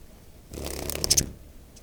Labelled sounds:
Broad-billed Hummingbird (Cynanthus latirostris)
- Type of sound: alarm call
- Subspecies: magicus
- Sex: male
- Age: juvenile
- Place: Topolobampo, Ahome, Sinaloa, Mexico
- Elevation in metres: 40
- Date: 2020-06-09 07:00
- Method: field recording, in the hand